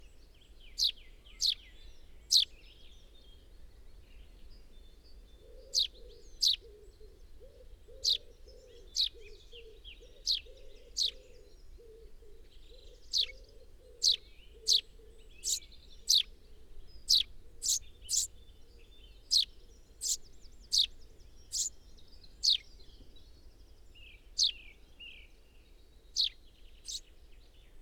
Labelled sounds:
Eurasian Tree Sparrow (Passer montanus)
- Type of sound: call
- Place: Ryedale District (near West Lutton), North Yorkshire, England, United Kingdom
- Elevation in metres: 100
- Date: 2015-05-24 06:32